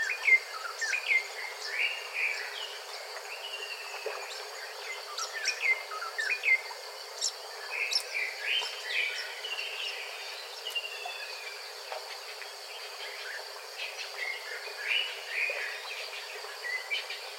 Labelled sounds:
White-browed Robin-Chat (Cossypha heuglini)
- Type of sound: call